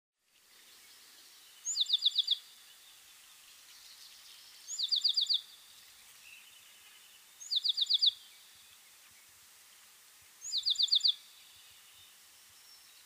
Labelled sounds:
Bewick's Wren (Thryomanes bewickii)
- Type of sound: song
- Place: Laguna Meadows Trail, Big Bend National Park, Brewster Co., Texas, United States
- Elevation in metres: 2000
- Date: 2012-04-07 10:45